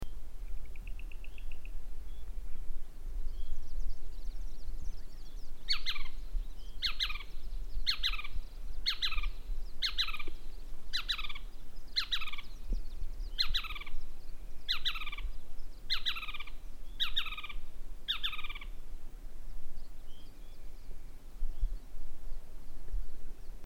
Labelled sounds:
Tschudi's Tapaculo (Scytalopus acutirostris)
- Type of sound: song
- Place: Cima de Cordillera de Colan, Amazonas, Peru
- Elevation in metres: 3250
- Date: 2012-10-12 7:22